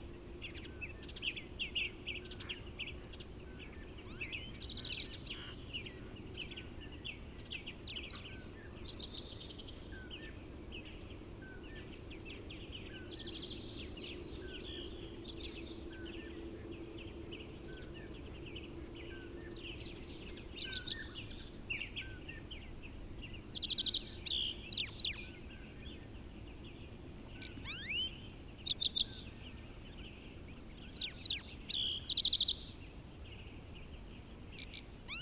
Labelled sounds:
Lark Sparrow (Chondestes grammacus)
- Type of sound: song